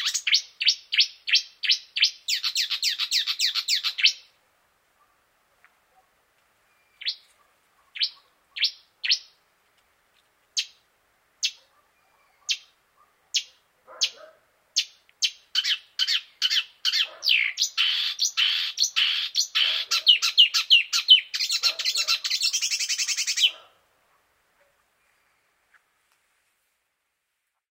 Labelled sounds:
Marsh Warbler (Acrocephalus palustris)
- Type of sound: song